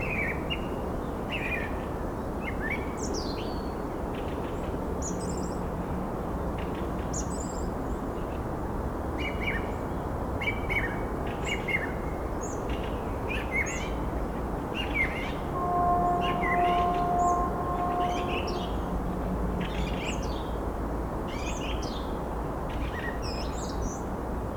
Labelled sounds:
Song Thrush (Turdus philomelos)
- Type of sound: song